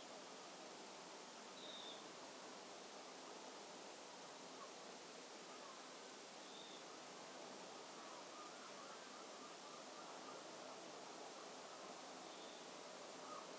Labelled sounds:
Dunlin (Calidris alpina)